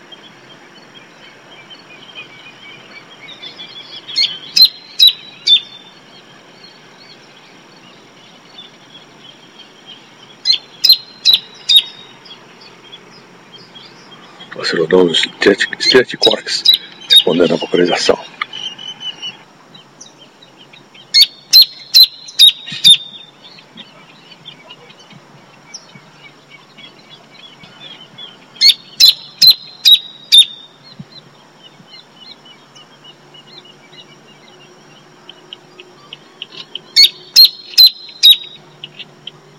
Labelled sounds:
Freckle-breasted Thornbird (Phacellodomus striaticollis)
- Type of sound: song